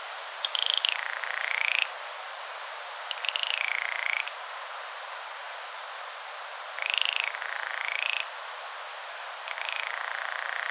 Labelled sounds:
Baillon's Crake (Zapornia pusilla)
- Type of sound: song